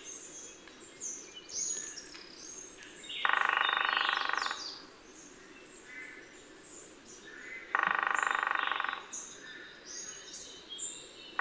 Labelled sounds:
Hairy Woodpecker (Leuconotopicus villosus)
- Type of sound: drumming